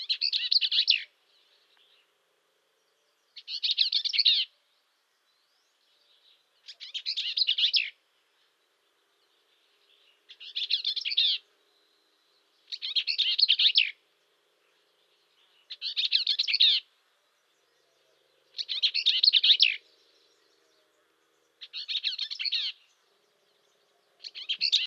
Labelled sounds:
Bell's Vireo (Vireo bellii)
- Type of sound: song